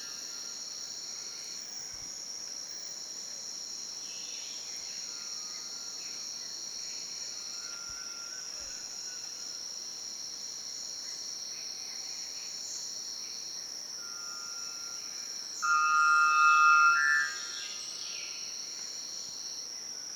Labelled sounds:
White Bellbird (Procnias albus)
- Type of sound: song